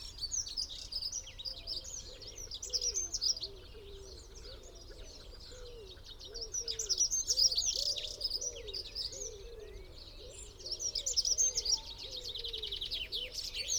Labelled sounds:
Dunnock (Prunella modularis)
- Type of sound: song